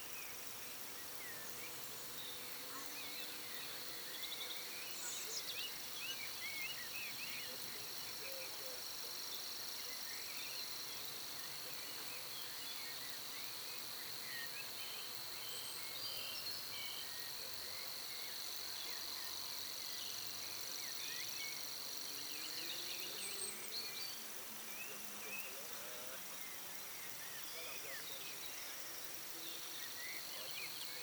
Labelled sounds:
Savi's Warbler (Locustella luscinioides)